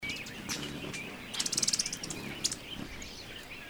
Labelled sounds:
Rivoli's Hummingbird (Eugenes fulgens)
- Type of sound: interaction rattle
- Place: Portal, Arizona, United States
- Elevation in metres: 1400
- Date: 2011-05-13 08:55